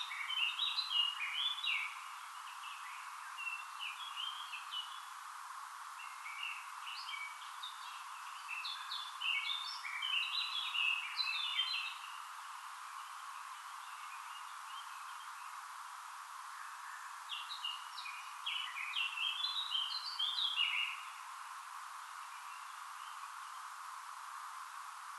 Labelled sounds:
Eurasian Blackcap (Sylvia atricapilla)
- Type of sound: song